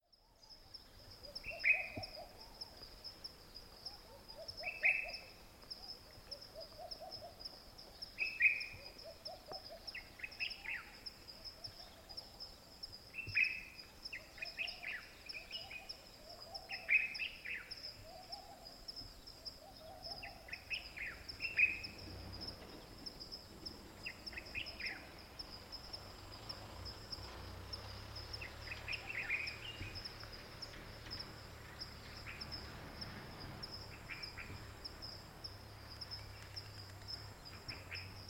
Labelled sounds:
White-spectacled Bulbul (Pycnonotus xanthopygos)
- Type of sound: call
- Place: Wadi Shis, Oman
- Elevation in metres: 320
- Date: 2020-03-18 06:30
- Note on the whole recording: Pair in small date plantation. Different pair to those calling nearby at XC544176